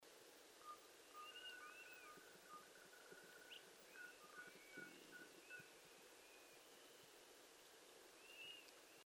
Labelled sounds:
Colima Pygmy Owl (Glaucidium palmarum)
- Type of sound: song
- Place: Rancho Santa Barbara, Sonora, Mexico
- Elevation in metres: 1200
- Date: 2018-05-13 04:54
- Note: two birds at two pitches?